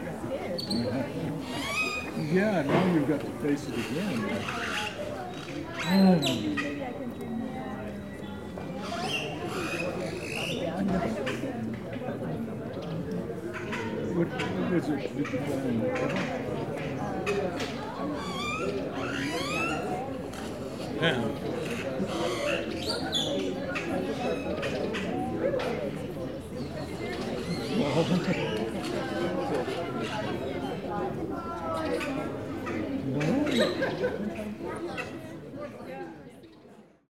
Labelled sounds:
Great-tailed Grackle (Quiscalus mexicanus)